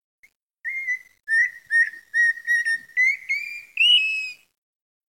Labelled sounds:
Eurasian Pygmy Owl (Glaucidium passerinum)
- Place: Långtjärn, Sunne Municipality, Värmlands län, Sweden
- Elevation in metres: 320
- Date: 2020-08-27 21:00
- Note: Unedited recording. I've been hearing this song around my home for about two weeks, always during twilight after sunset. The weather has been very calm with cool evenings and there is almost complete silence. The bird sings once every 5-15 minutes for about 30-45 minutes. Sometimes I could hear what seemed like a reply from the distance. The replying melody sometimes had a different character. But otherwise the song is very consistent. Every recording I made is alike. The singing came from the top of full-grown spruce trees and the bird sang from a different tree every time, moving about 100m each time. The answering bird also seemed to move, which to me suggests a battle over territory. I couldn't see the bird singing, though I did see a bird which I suspected to be the singer. It looked quite big with the silhouette of a hawk. (I'm not sure at all!) My house is surrounded by hills with vast coniferous forests and lots of small lakes and wetlands. There are almost no humans. We have meadows and lots of deciduous trees and shrubs - generally a varied and rich ecosystem. I was unable to identify this bird with my two bird books and the app BirdNet also could not identify it